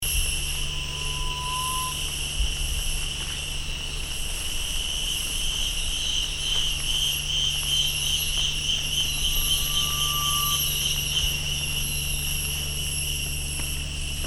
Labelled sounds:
Palau Bush Warbler (Horornis annae)
- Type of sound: song
- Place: near Point Mgeremdiu, Rock Islands, Palau
- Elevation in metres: 110